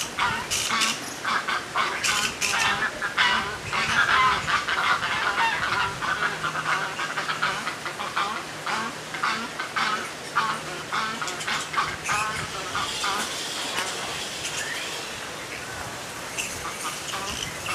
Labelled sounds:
Australian White Ibis (Threskiornis molucca)
- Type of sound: call